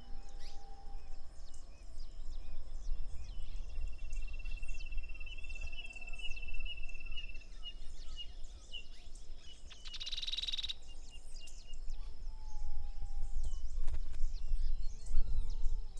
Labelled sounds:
Spotted Nothura (Nothura maculosa)
- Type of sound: song